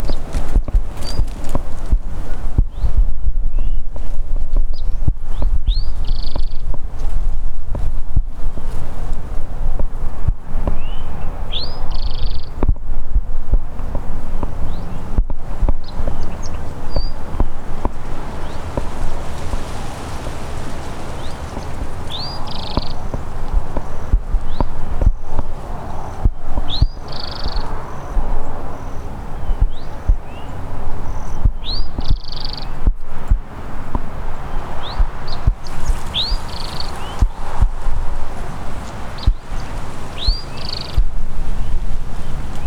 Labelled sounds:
Eastern Towhee (Pipilo erythrophthalmus)
- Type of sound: call, song
- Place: Lyonia Preserve (near Deltona), Volusia County, Florida, United States
- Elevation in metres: 20
- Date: 2023-01-23 10:00
- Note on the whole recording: Unmodified recording of at least two birds, possibly a duet of male and female. Scrub oak, short palms and palmettos were on both sides of the trail, which was of white sand. It had been overcast and in the 50s earlier, but the sun was starting to come out from behind the clouds and the temperature was starting to rise into the 60s